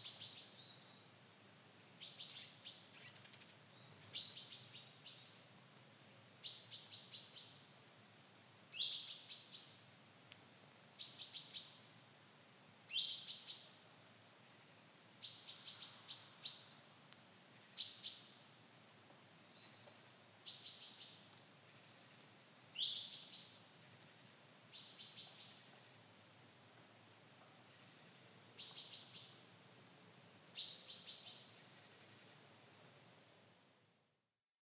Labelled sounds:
Common Chaffinch (Fringilla coelebs)
- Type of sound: call